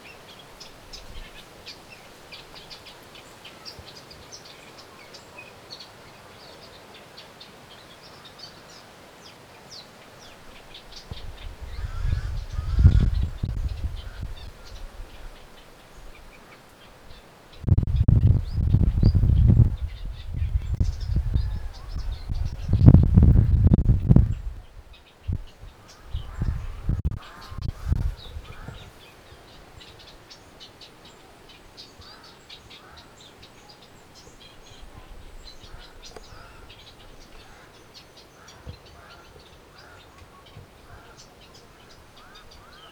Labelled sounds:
African Reed Warbler (Acrocephalus baeticatus)
- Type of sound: song